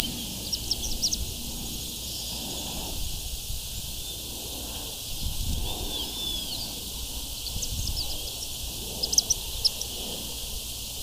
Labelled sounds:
Sick's Swift (Chaetura meridionalis)
- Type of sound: flight call
- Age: adult
- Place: Parque Náutico, São José dos Pinhais, State of Paraná, Brazil
- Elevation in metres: 850
- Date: 2021-12-29 15:35